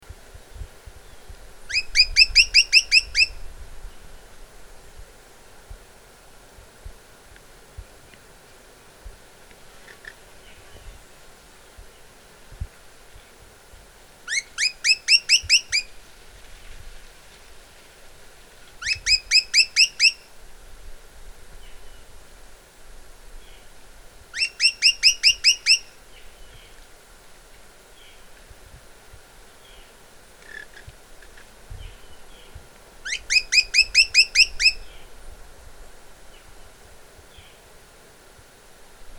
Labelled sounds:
Black-throated Tody-Tyrant (Hemitriccus granadensis)
- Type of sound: song
- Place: Wayquechas, Manu Road, Cusco, Peru
- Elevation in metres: 2900
- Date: 2015-06-07 07:00